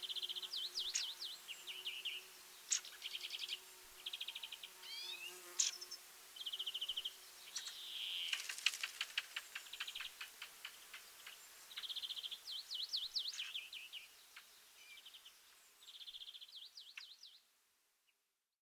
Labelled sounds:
Ring Ouzel (Turdus torquatus)
- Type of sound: alarm call